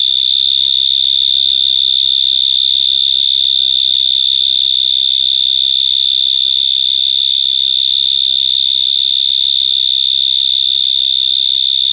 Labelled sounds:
Vineyard Mole-cricket (Gryllotalpa vineae)
- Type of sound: calling song